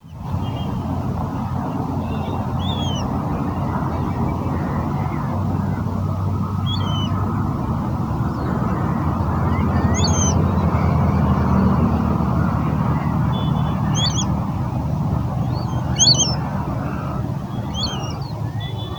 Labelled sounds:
Caspian Tern (Hydroprogne caspia)
- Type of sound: call, flight call, song, Tapping of beak
- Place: Kancheepuram (near Thiruvidanthai), Tamil Nadu, India
- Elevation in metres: 0
- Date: 2022-02-13 08:00